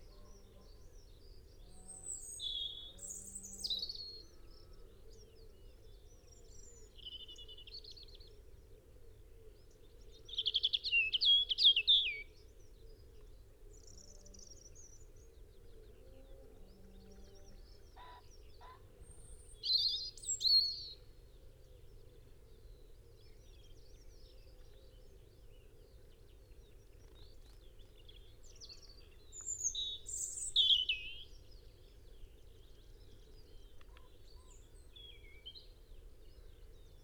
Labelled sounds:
European Robin (Erithacus rubecula)
- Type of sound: song